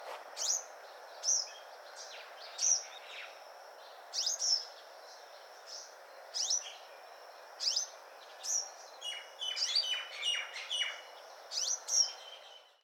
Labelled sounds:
Purple Sunbird (Cinnyris asiaticus)
- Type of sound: call
- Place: Barka, Al Batinah South Governorate, Oman
- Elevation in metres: 10
- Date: 2021-11-12 06:30